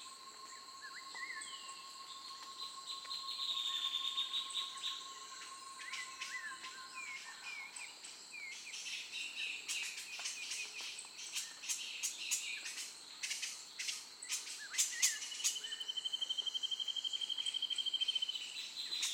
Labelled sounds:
Lesser Woodcreeper (Xiphorhynchus fuscus)